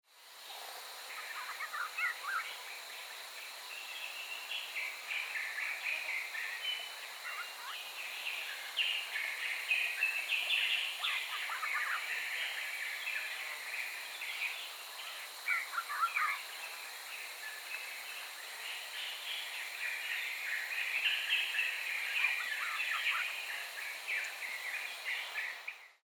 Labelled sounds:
Dark-capped Bulbul (Pycnonotus tricolor)
- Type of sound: call
- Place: Mubwindi trail, Ruhija, Bwindi Impenetrable Forest, Uganda
- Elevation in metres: 2200
- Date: 2015-02-27 08:40